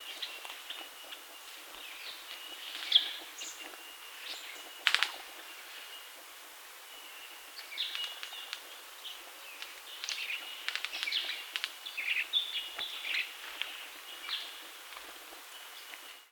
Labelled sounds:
Yellow-tufted Honeyeater (Lichenostomus melanops)
- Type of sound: call, bill click, wing beats
- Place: Werakata State Conservation Area (Pelton), New South Wales, Australia
- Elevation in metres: 150
- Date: 2017-05-27 12:30